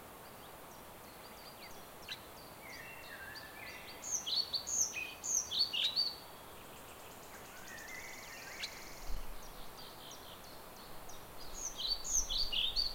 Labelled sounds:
European Pied Flycatcher (Ficedula hypoleuca)
- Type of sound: song